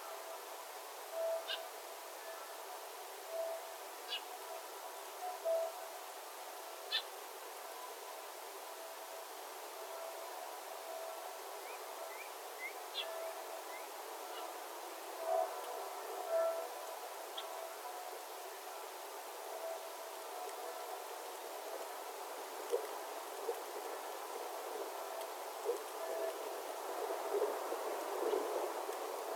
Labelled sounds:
Eurasian Tree Sparrow (Passer montanus)